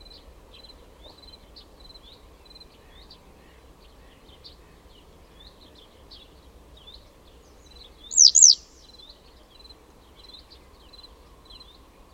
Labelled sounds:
Western Yellow Wagtail (Motacilla flava)
- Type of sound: song